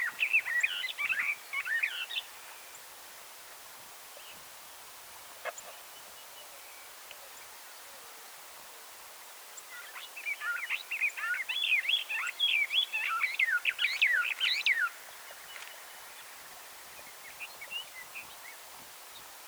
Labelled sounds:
Bendire's Thrasher (Toxostoma bendirei)
- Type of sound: song